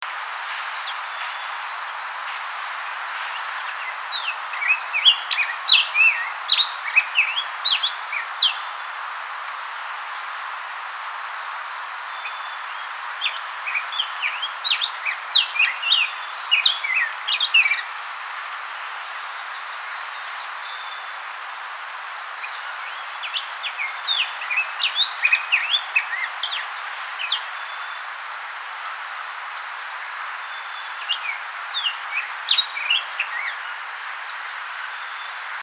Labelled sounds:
Black-headed Grosbeak (Pheucticus melanocephalus)
- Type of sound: song
- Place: 2310 North Wygant Street, North Portland, Multnomah County, Oregon, United States
- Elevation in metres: 60
- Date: 2019-05-02 15:43